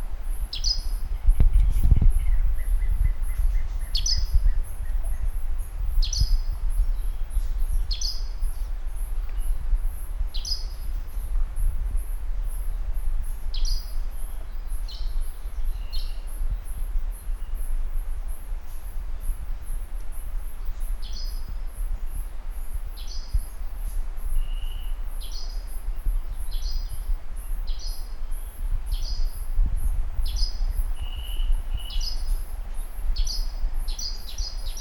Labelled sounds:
African Blue Flycatcher (Elminia longicauda)
- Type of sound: song